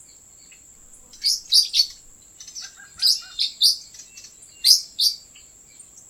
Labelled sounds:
Cobalt-rumped Parrotlet (Forpus xanthopterygius)
- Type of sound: song
- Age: adult
- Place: Santa Rita do Novo Destino, Goiás, Chácara Jayrson, Brazil
- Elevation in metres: 500
- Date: 2020-12-29 9:10